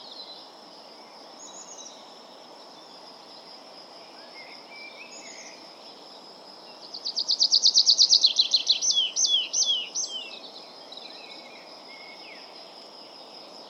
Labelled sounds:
Tree Pipit (Anthus trivialis)
- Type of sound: song